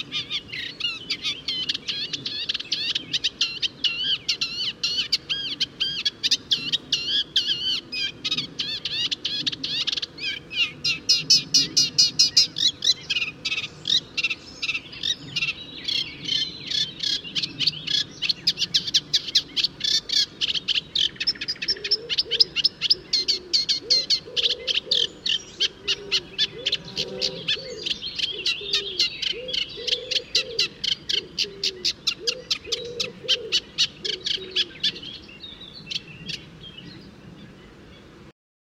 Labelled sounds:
Eurasian Reed Warbler (Acrocephalus scirpaceus)
- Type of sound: song